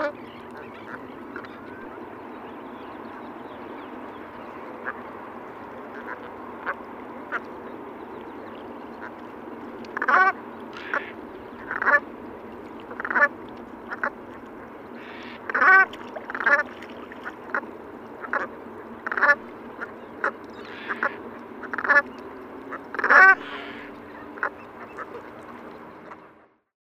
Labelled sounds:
Brant Goose (Branta bernicla)
- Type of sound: call